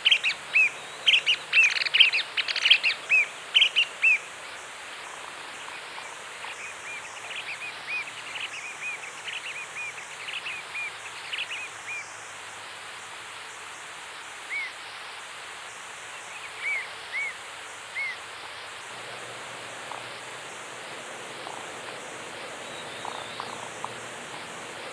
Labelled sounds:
Lesser Wagtail-Tyrant (Stigmatura napensis)